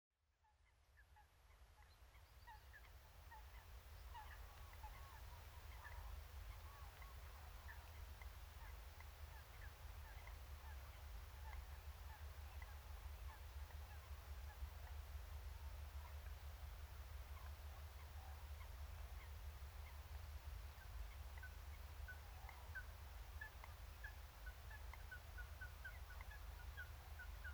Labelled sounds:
Common Crane (Grus grus)
- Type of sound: flight call
- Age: adult, juvenile
- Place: Marshes of Doñana, Spain
- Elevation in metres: 0
- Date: 2019-02-12
- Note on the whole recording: Varias bandadas en vuelo pasando a media mañana de un lugar de alimentación a otro. En las marismas de Doñana las grullas comen caracoles en las zonas de almajo y restos de cosecha en los cultivos de cereal adyacentes. El hábitat de invernada consiste en un mosaico de cultivos, zonas de inundación temporal y vegetación baja de aledaños de marisma. datos sobre las especies de fondo: Se oye lejanamente un macho de codorniz, especie que tradicionalmente ha sido migratoria pero de la cual se están registrando ejemplares invernantes desde hace unos años